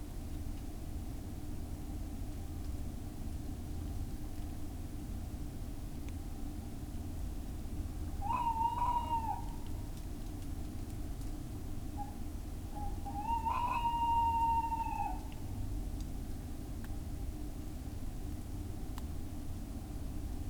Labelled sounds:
Tawny Owl (Strix aluco)
- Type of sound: call